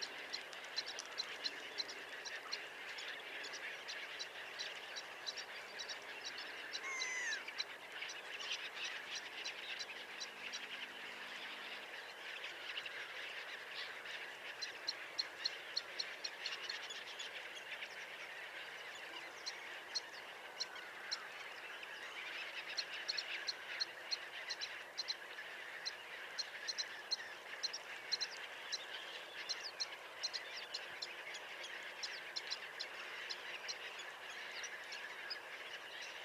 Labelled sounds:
Water Rail (Rallus aquaticus)
- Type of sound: call